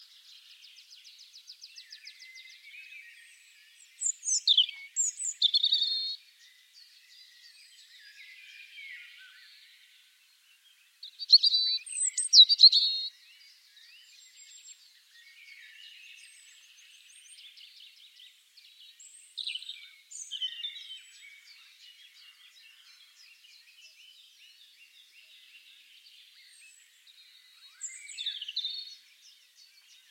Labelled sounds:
European Robin (Erithacus rubecula)
- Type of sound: song
- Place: Erbezzo, Province of Verona, Veneto, Italy
- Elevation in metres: 1400
- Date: 2013-05-18 06:00